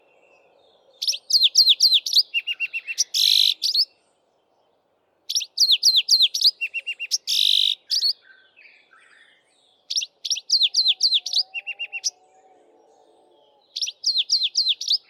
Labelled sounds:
Streaky-headed Seedeater (Crithagra gularis)
- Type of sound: dawn song
- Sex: male
- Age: adult
- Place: 12 Willeton Road (near Makhanda), Western District, Eastern Cape, South Africa
- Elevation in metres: 600
- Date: 2021-09-29 07:00
- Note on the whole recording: Birding singing from the top of a tree in the dawn chorus on a warm, calm morning in Springtime